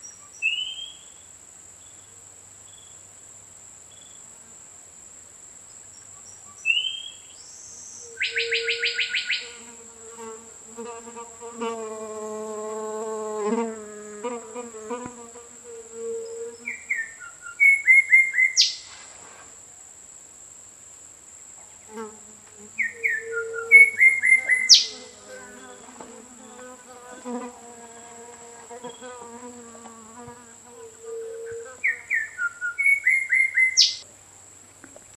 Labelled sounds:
Banded Wren (Thryophilus pleurostictus)
- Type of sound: song